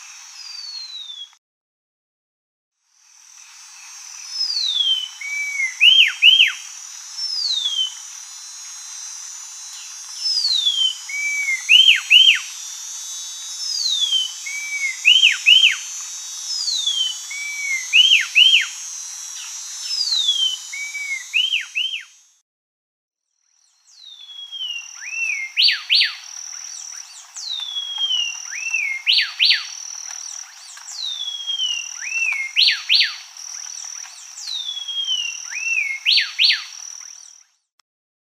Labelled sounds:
Coraya Wren (Pheugopedius coraya)
- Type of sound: song